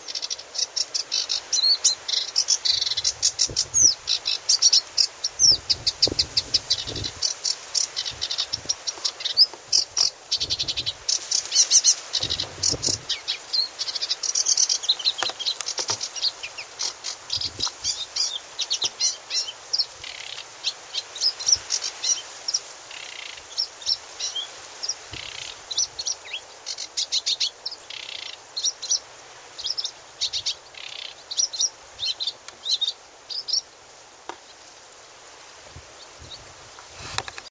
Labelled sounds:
Sedge Warbler (Acrocephalus schoenobaenus)
- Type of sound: song